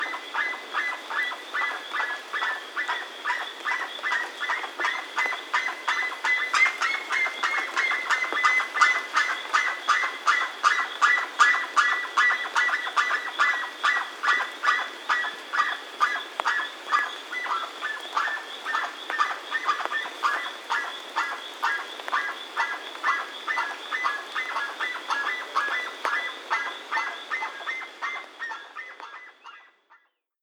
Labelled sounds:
Cauca Guan (Penelope perspicax)
- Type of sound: alarm call, call
- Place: Santuario de Flora y Fauna Otún-Quimbaya, Pereira, Risaralda, Colombia
- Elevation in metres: 1700
- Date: 2018-11-12 14:30
- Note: two wary birds, calling from a Cecropia tree